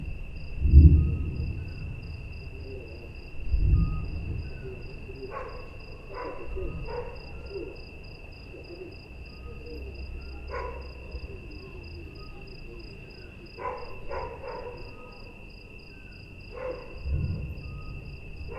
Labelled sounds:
Eurasian Scops Owl (Otus scops)
- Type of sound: song
- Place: Casale Poggio del Tiglio, Viagrande, Provincia di Catania, Sicilia, Italy
- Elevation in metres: 550
- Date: 2019-07-18 22:43
- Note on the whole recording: Etna erupting is clearly heard, but the sound is very low pitched, so use headphones or high quality loudspeakers. With in-built computer speakers, essentially none of it is heard. Not something you normally encounter when recording birds! Super cool! :) *Loudest component being Etna, not the birds